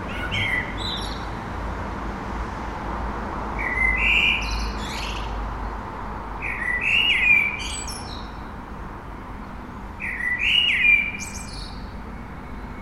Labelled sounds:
Common Blackbird (Turdus merula)
- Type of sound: song